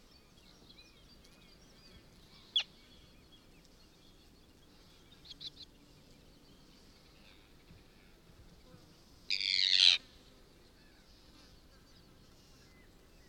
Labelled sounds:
Arctic Tern (Sterna paradisaea)